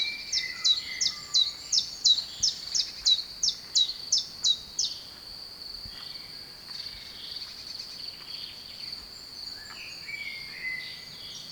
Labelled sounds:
Common Chiffchaff (Phylloscopus collybita)
- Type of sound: song